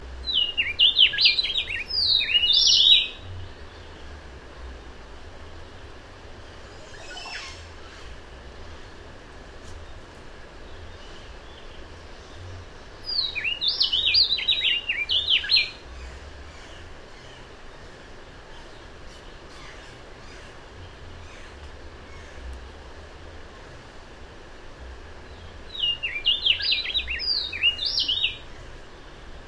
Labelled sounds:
Spot-breasted Wren (Pheugopedius maculipectus)
- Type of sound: song
- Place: Mecayapan, Mecayapan, Veracruz, Mexico
- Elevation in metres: 320
- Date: 2017-06-26 09:00